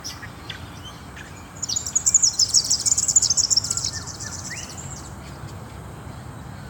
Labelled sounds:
Superb Fairywren (Malurus cyaneus)
- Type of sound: duet, song
- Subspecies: cyanochlamys
- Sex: female, male
- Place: Aspley, Brisbane City, Queensland, Australia
- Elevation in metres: 30
- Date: 2021-02-25 07:15
- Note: common song phrase of male; female - in background - responds